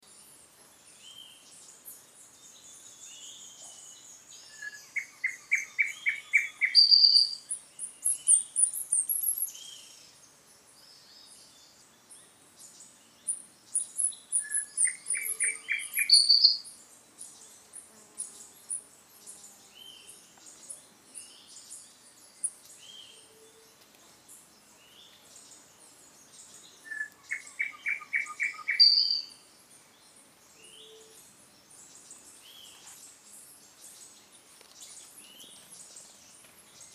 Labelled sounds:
Sepia-brown Wren (Cinnycerthia olivascens)
- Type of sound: song
- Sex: female, male
- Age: adult
- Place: Mindo, San Miguel de los Bancos, Pichincha, Ecuador
- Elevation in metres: 2000
- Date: 2020-04-01 06:30